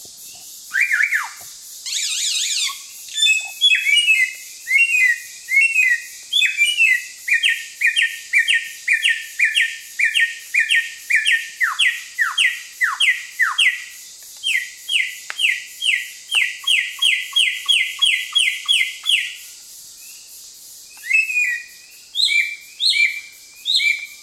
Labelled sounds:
Bare-throated Whistler (Pachycephala nudigula)
- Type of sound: song
- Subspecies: nudigula
- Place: Danau Rana Mese, Flores, Indonesia
- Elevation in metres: 1200
- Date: 2014-04-23 10:57
- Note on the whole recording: Bird perched 5 meters above me